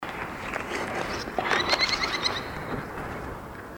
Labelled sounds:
Merlin (Falco columbarius)
- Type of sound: call
- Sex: male
- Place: Isle of Skye Quarry, Holmfirth, West Yorkshire, England, United Kingdom
- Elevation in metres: 440
- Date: 2015-04-07 11:00